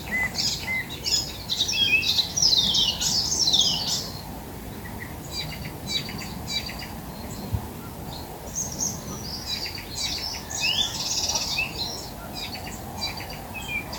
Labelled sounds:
Icterine Warbler (Hippolais icterina)
- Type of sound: song
- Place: Hagenbroek, Lier, Flanders, Belgium
- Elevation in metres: 10
- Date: 2019-05-10